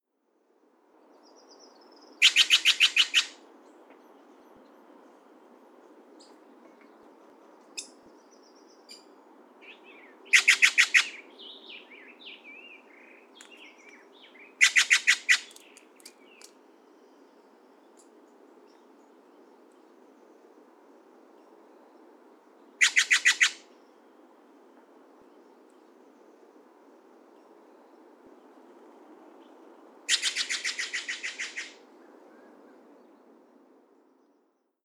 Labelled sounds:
Steller's Jay (Cyanocitta stelleri)
- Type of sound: call
- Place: Atascadero, Cerro Alto Campground, San Luis Obispo County, California, United States
- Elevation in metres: 300
- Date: 2020-04-25 10:46